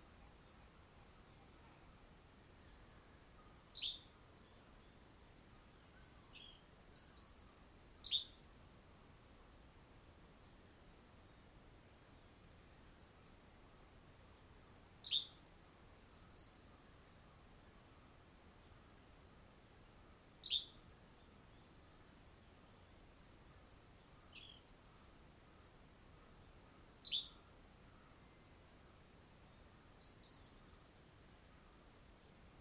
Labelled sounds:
Yellow-bellied Flycatcher (Empidonax flaviventris)